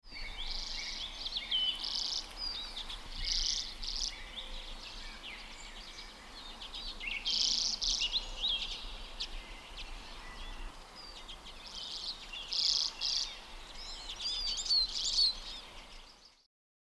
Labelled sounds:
Common Redpoll (Acanthis flammea)
- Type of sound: call
- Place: Gmina Lipowiec Kościelny, mławski, mazowieckie, Poland
- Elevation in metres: 160
- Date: 2017-04-01 07:00